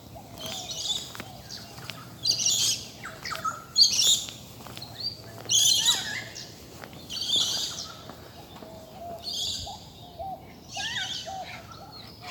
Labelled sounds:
Red-collared Lorikeet (Trichoglossus rubritorquis)
- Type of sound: call
- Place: Tiwi, City of Darwin, Northern Territory, Australia
- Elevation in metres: 10
- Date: 2021-09-16 07:39